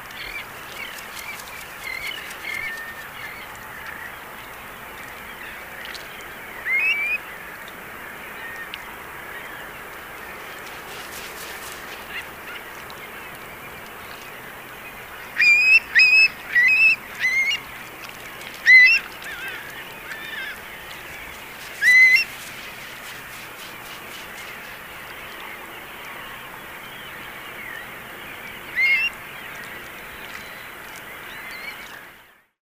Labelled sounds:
Long-billed Curlew (Numenius americanus)